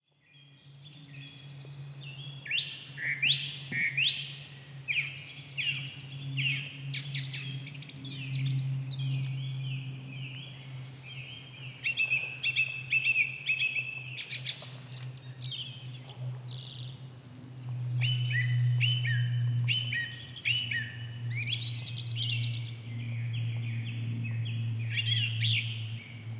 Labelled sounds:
Song Thrush (Turdus philomelos)
- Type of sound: song
- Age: adult
- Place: Naturpark Stromberg-Heuchelberg, Baden-Württemberg, Germany
- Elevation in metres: 300
- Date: 2020-03-08 16:55
- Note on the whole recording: Deciduous forest close to young growth. Shortly after 3:40 an alarm sequence starts with a distant Blue Tit, causing the Thrush to briefly stop singing. High-pass filter 75 Hz 48 dB, 400 Hz 6 dB